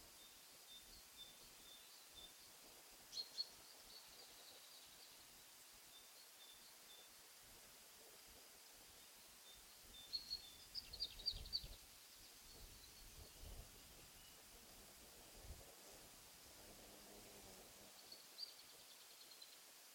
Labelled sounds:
Semicollared Flycatcher (Ficedula semitorquata)
- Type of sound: song